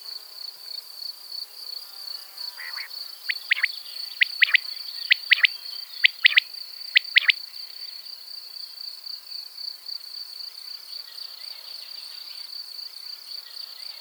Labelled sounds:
Common Quail (Coturnix coturnix)
- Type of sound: song
- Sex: male
- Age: adult
- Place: Thaining, Landsberg/Lech, Upper Bavaria, Bavaria, Germany
- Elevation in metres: 700
- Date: 2023-06-08 09:16
- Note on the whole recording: two Quails, one very close, a second more distant, sing in a flowering meadow in the middle of a field cricket concert. Pre-loud well heard before the beats. In 01:26 female sound?? Intervals not shortened